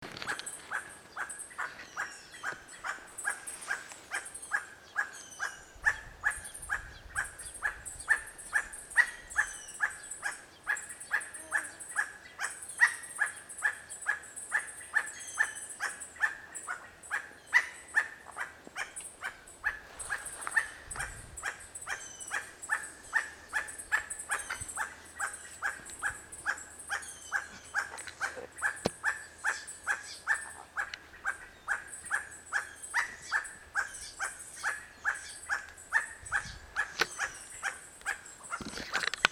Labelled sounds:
Emerald Toucanet (Aulacorhynchus prasinus)
- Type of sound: call
- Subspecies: virescens
- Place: Carretera al Nor-oeste de Rancho Ebenezer, Departamento de Francisco Morazán, Honduras
- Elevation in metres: 1700
- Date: 2017-07-29 10:30